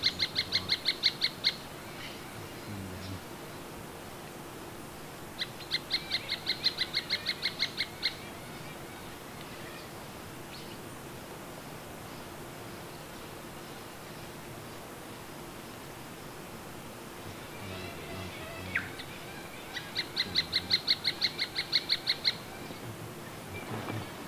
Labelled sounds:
Little Woodpecker (Veniliornis passerinus)
- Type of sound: call